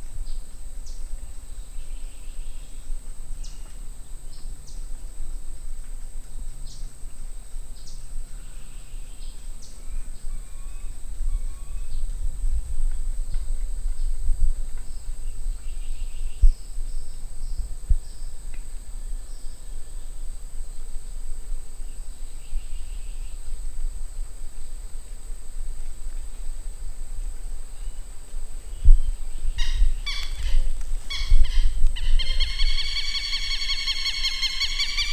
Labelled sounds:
Southern Lapwing (Vanellus chilensis)
- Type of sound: Song